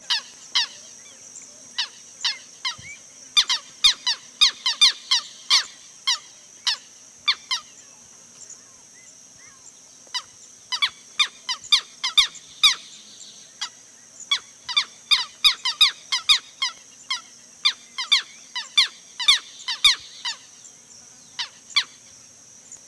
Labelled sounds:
Southern Lapwing (Vanellus chilensis)
- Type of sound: call
- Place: Villa Lola area, Bolivar, Venezuela
- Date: 2002-07-24 06:30
- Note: ID certainty 100%. (Archiv. tape 152 side A track 4 seq. A)